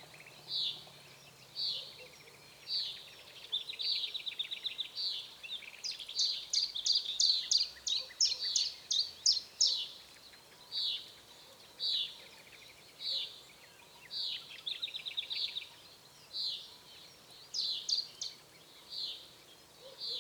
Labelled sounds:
Common Chiffchaff (Phylloscopus collybita)
- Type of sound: song